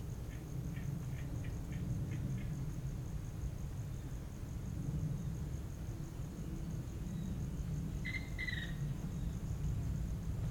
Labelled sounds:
Flammulated Bamboo Tyrant (Hemitriccus flammulatus)
- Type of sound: song